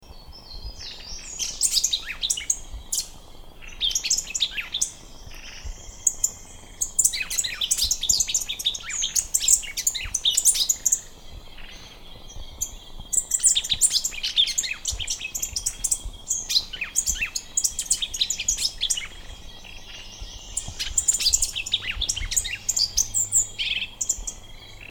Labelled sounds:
Green-chinned Euphonia (Euphonia chalybea)
- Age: juvenile
- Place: Monte Alegre, Telêmaco Borba, Paraná, Brazil
- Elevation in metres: 850
- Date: 2012-03-30 06:30